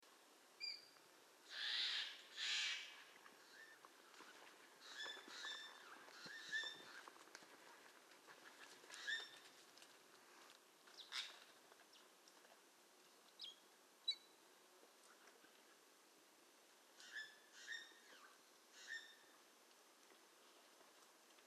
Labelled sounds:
Sharp-shinned Hawk (Accipiter striatus)
- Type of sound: call
- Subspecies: suttoni
- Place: Mesa El Campanero, Yécora, Sonora, Mexico
- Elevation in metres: 2100
- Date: 2021-08-16 06:04